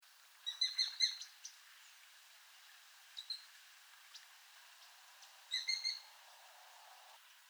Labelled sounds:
Sharp-shinned Hawk (Accipiter striatus)
- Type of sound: call
- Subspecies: velox
- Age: adult
- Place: Portal, Arizona, United States
- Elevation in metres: 1400
- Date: 2020-11-11 08:39
- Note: two immature birds chasing each other, a couple of calls, not clear if in flight or perched; wintering birds